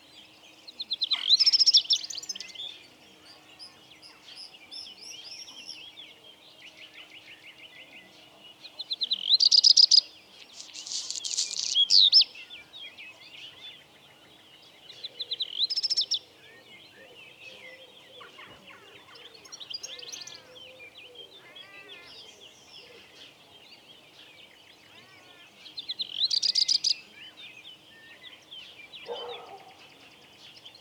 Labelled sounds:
Black Redstart (Phoenicurus ochruros)
- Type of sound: song